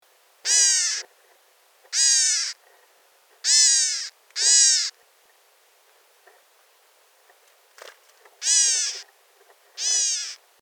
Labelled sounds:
Black-capped Gnatcatcher (Polioptila nigriceps)
- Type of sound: call
- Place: Guadalupe Canyon, Hidalgo Co., New Mexico, United States
- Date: 2009-02-15 12:30
- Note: typical call, these given from a female bird. The longer, more whining calls such as these seem to be given by foraging birds that are fairly relaxed